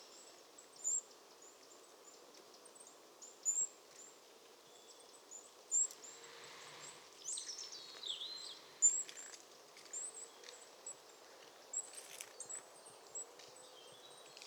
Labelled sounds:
European Crested Tit (Lophophanes cristatus)
- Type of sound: flight call
- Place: Rambouillet, Yvelines, Île-de-France, France
- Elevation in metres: 170
- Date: 2020-03-07 07:00